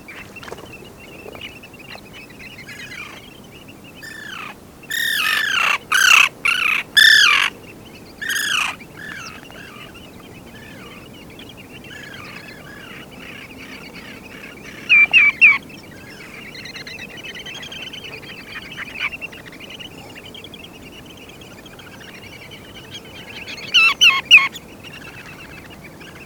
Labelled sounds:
Common Tern (Sterna hirundo)
- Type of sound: call